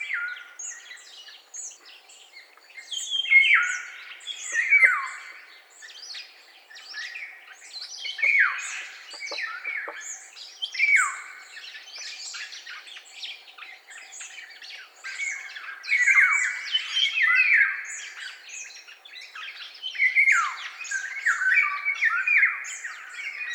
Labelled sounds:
Eurasian Golden Oriole (Oriolus oriolus)